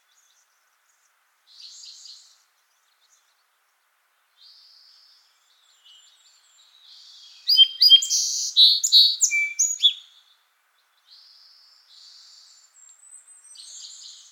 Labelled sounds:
Song Sparrow (Melospiza melodia)
- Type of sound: song